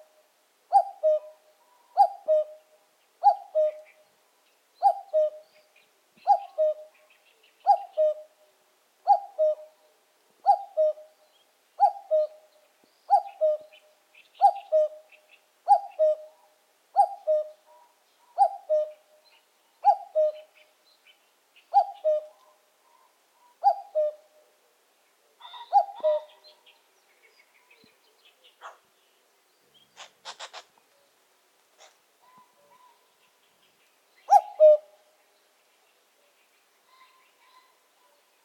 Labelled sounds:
Common Cuckoo (Cuculus canorus)